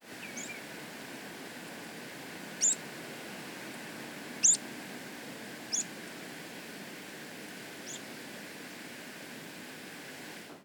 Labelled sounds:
European Rock Pipit (Anthus petrosus)
- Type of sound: call, flight call
- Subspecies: littoralis
- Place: King's Lynn and West Norfolk District (near North Wootton), Norfolk, England, United Kingdom
- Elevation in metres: 0
- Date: 2020-10-13 08:00